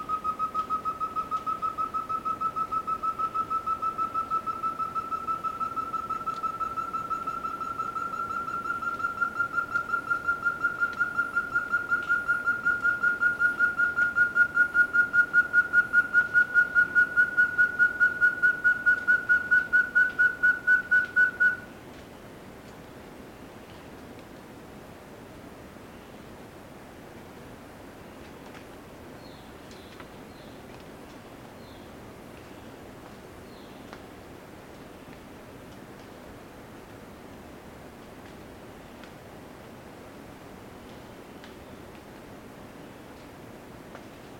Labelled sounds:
Schwartz's Antthrush (Chamaeza turdina)
- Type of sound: song